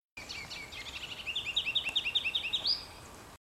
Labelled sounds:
Ruby-crowned Kinglet (Corthylio calendula)
- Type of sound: song
- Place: Massachusetts (near Concord), Middlesex County, Massachusetts, United States
- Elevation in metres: 50
- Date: 2017-04-19 06:00
- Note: Same bird as in XC365226 and XC365227